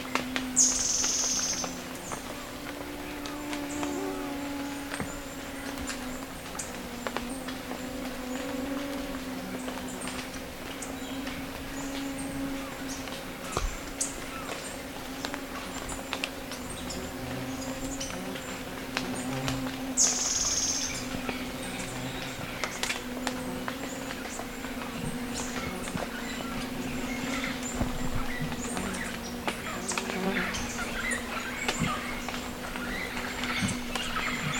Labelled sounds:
Cinnamon Flycatcher (Pyrrhomyias cinnamomeus)